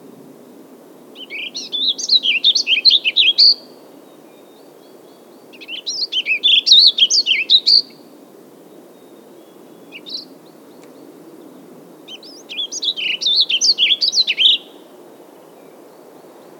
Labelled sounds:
Warbling Vireo (Vireo gilvus)
- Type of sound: song